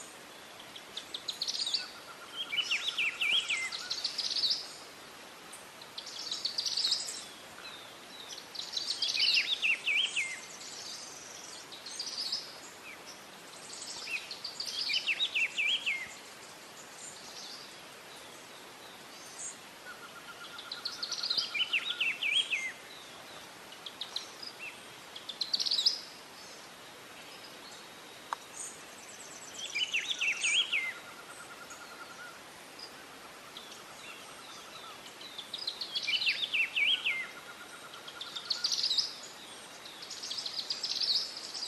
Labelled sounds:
Rufous-browed Peppershrike (Cyclarhis gujanensis)
- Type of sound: song